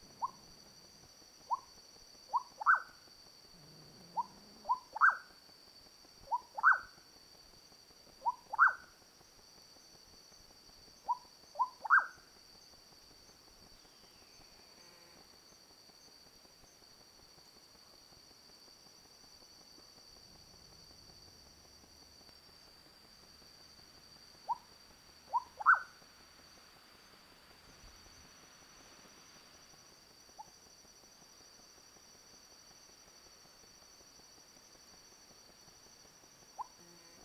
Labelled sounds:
Pauraque (Nyctidromus albicollis)
- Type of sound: call